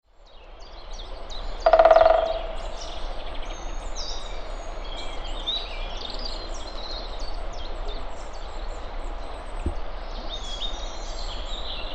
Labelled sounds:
Great Spotted Woodpecker (Dendrocopos major)
- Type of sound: drumming
- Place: Sisalde, Ames, A Coruña, Galicia, Spain
- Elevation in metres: 30
- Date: 2023-02-02 17:00